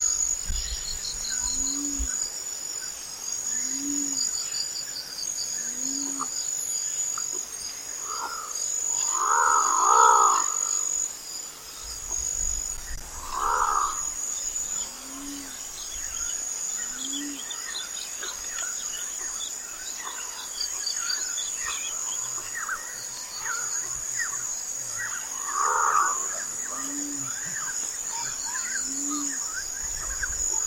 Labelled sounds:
Elegant Imperial Pigeon (Ducula concinna)
- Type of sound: call
- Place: Yamdena, West Maluku Tenggara, Maluku, Indonesia
- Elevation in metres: 90
- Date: 2014-10-21 16:30